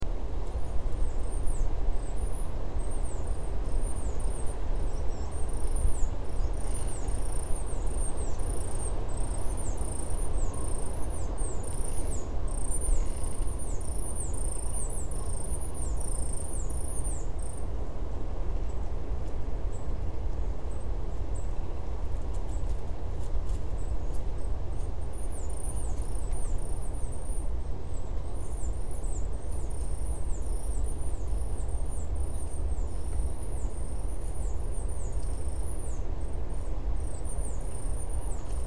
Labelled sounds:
Eurasian Treecreeper (Certhia familiaris)
- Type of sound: call
- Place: Bagmere Nature Reserve, Cheshire, United Kingdom
- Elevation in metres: 70
- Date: 2018-02-24 16:30